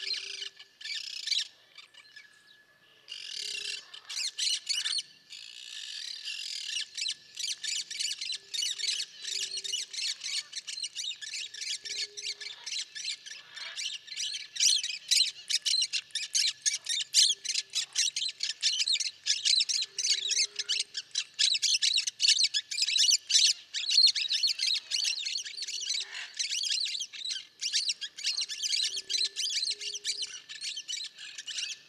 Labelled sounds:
Cliff Parakeet (Myiopsitta luchsi)
- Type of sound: call